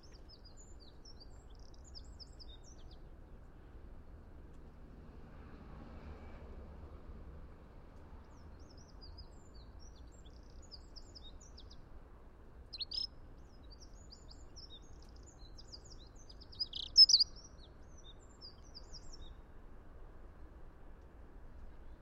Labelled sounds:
Dunnock (Prunella modularis)
- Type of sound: song